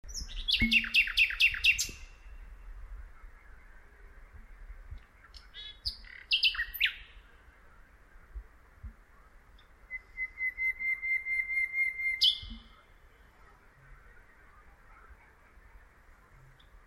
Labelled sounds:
Common Nightingale (Luscinia megarhynchos)
- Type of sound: song
- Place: Gmina Milicz (near Stawno), milicki, Województwo dolnośląskie, Poland
- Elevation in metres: 110
- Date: 2016-05-17 04:00